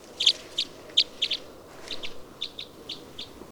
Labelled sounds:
Red Crossbill (Loxia curvirostra)
- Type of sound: flight call
- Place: Sachsendorf, Sachsen, Germany
- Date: 2018-02-20
- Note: type C